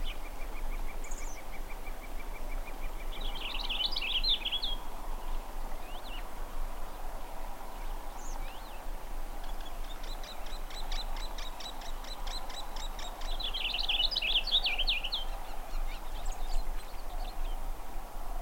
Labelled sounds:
Cassin's Finch (Haemorhous cassinii)
- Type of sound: call, song
- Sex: male
- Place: Adanac Road, Hillcrest Mines, Alberta, Canada
- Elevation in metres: 1300
- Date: 2017-04-09 07:31
- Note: Traffic noise in the valley bottom. 2 songs and 2 calls. The 2 calls are after the first song. On the spectrogram at 6 sec & 8.5 sec look for the hill that peaks at about 5 kHz with a lower shoulder peak to the right